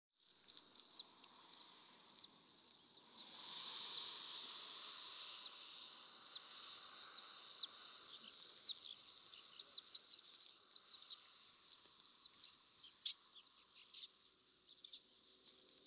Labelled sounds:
Hume's Short-toed Lark (Calandrella acutirostris)
- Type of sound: call
- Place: SE shore of Koko Nor, Qinghai, China
- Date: 2019-07-10 13:30